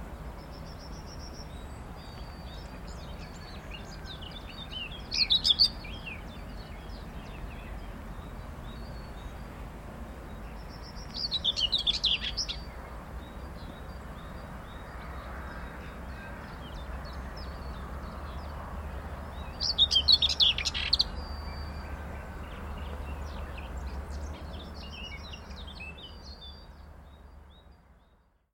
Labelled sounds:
Common Whitethroat (Curruca communis)
- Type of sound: song